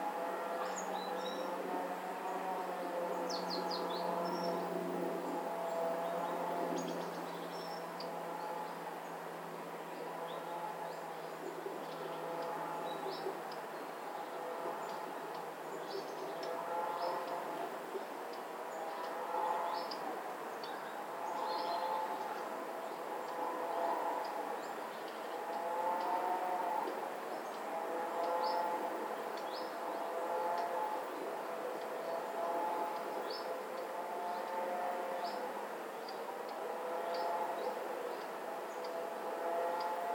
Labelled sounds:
Eurasian Blackcap (Sylvia atricapilla)